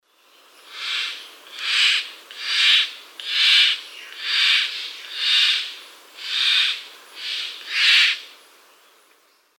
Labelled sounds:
Turquoise Jay (Cyanolyca turcosa)
- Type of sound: call
- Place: Napo: 'Cabañas San Isidro', 1-2 km SW Cosanga, Ecuador
- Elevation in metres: 2150